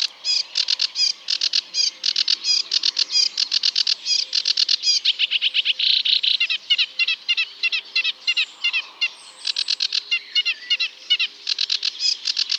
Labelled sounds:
Sedge Warbler (Acrocephalus schoenobaenus)
- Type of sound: song